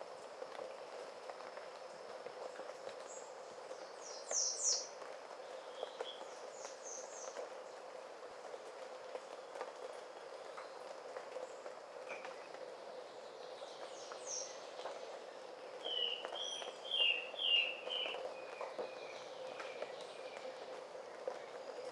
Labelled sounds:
Scaled Antpitta (Grallaria guatimalensis)
- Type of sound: song